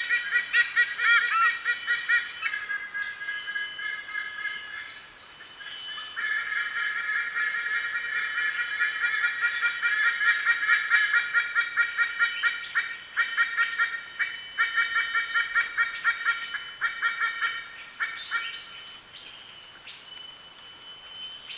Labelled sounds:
White-bellied Sea Eagle (Haliaeetus leucogaster)